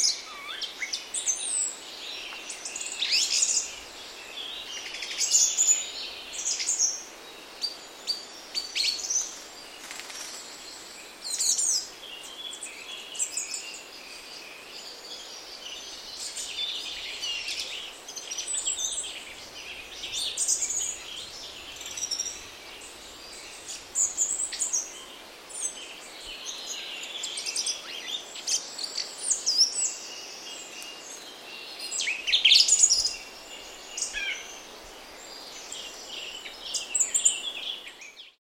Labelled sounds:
Song Thrush (Turdus philomelos)